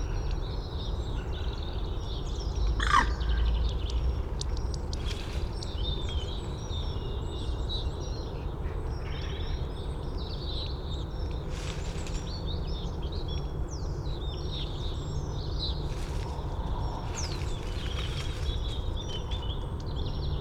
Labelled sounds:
Corn Bunting (Emberiza calandra)
- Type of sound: call